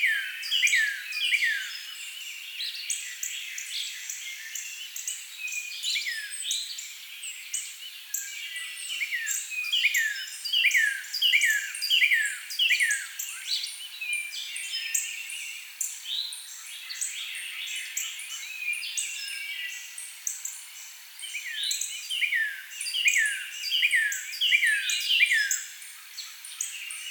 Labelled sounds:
Northern Cardinal (Cardinalis cardinalis)
- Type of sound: song